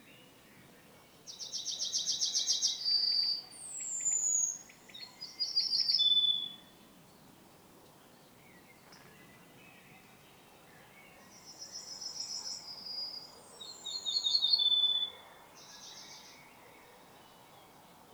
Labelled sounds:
Ortolan Bunting (Emberiza hortulana)
- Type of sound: song
- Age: adult
- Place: Gmina Rydzyna (near Kąkolewo), Leszno County, Greater Poland Voivodeship, Poland
- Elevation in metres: 110
- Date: 2023-05-28 20:50
- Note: Edge of coniferous forest adjacent to farmland. Territorial bird singing from an oak. No edit. The same bird as on XC819192